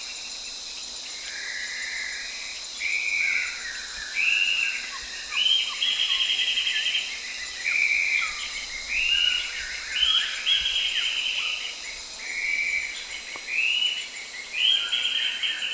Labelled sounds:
White-breasted Mesite (Mesitornis variegatus)
- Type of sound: song